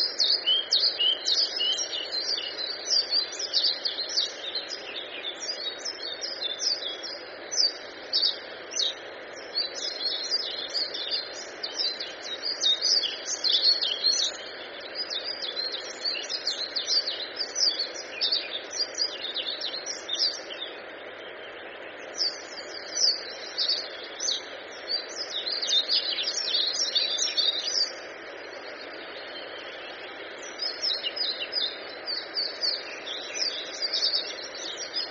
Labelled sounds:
European Pied Flycatcher (Ficedula hypoleuca)
- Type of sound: song